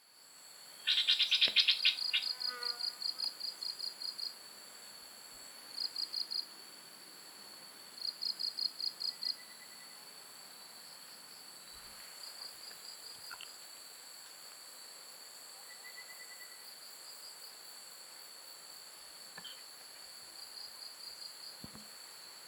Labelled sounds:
Streak-eared Bulbul (Pycnonotus conradi)
- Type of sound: call
- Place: Phou Phanang, Vientiane Prefecture, Laos
- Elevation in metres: 260
- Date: 2021-06-23 07:30